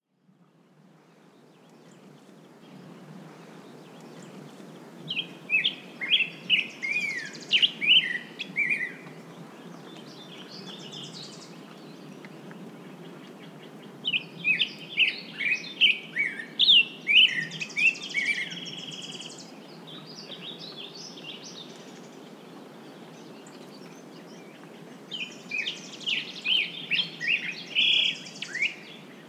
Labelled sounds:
Black-headed Grosbeak (Pheucticus melanocephalus)
- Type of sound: song
- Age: adult
- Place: Coon Creek Trail, Montana de Oro State Park, California, United States
- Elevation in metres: 50
- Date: 2021-05-02 9:10
- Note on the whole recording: (Sennheiser ME62 x2, stereo bar 4 feet apart, Marantz PMD 661)